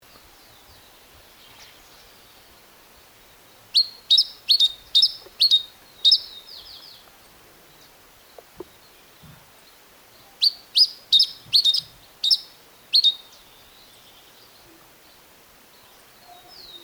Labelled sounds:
Grey-hooded Sierra Finch (Phrygilus gayi)
- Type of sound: song
- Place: Estacion Biologica Juan Mazar Barnett, Lago Buenos Aires, Santa Cruz, Argentina
- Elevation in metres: 700
- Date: 2018-01-06 09:00
- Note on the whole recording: About 30ft away. Same individual as XC413540 but singing more typical song